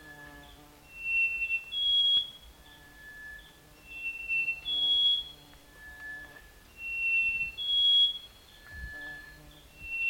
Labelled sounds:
Chestnut-breasted Wren (Cyphorhinus thoracicus)
- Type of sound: song